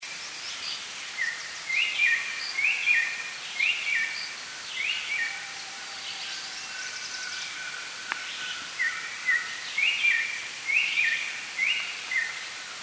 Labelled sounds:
Red-crowned Ant Tanager (Habia rubica)
- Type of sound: dawn song
- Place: Reserva Biológica de Sooretama, ES, Brazil
- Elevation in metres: 90
- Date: 1998-10-30 06:30